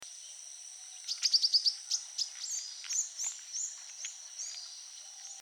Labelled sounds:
Vigors's Sunbird (Aethopyga vigorsii)
- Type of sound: flight call, song
- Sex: male
- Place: Pale-Velsao, Goa, India
- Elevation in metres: 0
- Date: 2020-11-07 07:30